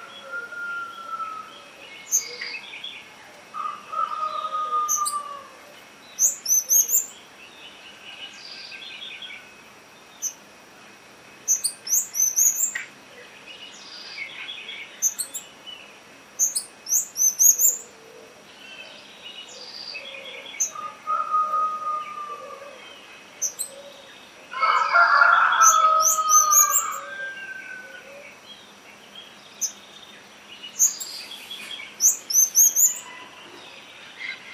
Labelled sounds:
Crowned Slaty Flycatcher (Griseotyrannus aurantioatrocristatus)
- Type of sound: song